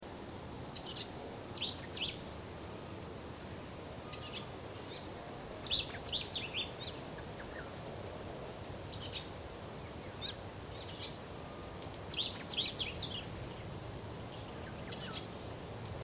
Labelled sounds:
Lemon-bellied Flyrobin (Microeca flavigaster)
- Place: East Point, City of Darwin, Northern Territory, Australia
- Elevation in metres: 10
- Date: 2022-06-12 08:00
- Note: A bird calling from vines and low scrub